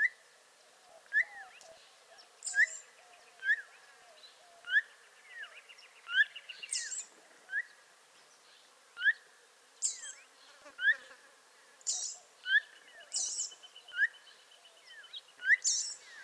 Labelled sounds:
Phainopepla (Phainopepla nitens)